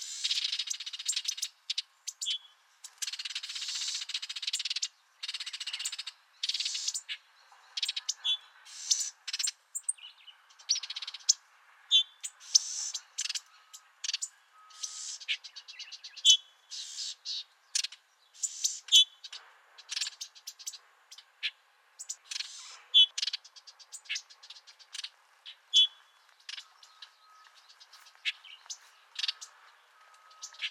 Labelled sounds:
Hooded Oriole (Icterus cucullatus)
- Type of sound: alarm call